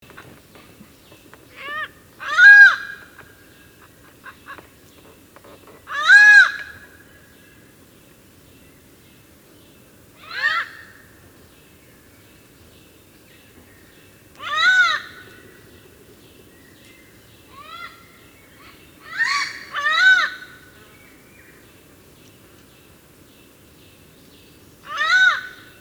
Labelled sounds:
Malabar Grey Hornbill (Ocyceros griseus)
- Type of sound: call
- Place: Tambdi Surla, Bhagwan Mahaveer Wildlife Sanctuary, Goa, India
- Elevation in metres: 190
- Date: 2011-05-20 18:00